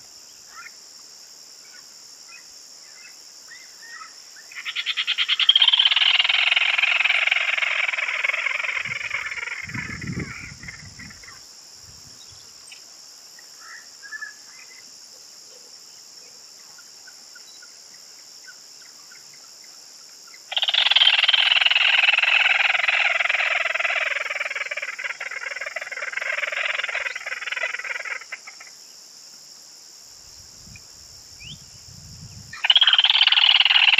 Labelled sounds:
Grey-breasted Crake (Laterallus exilis)
- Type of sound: song